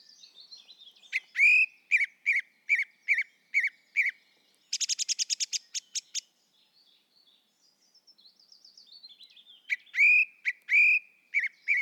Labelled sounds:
Song Thrush (Turdus philomelos)
- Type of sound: song
- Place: Lilla Homsjön, Borlänge, Dalarna, Sweden
- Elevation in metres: 110
- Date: 2020-05-21 03:19
- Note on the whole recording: In a treetop in the forest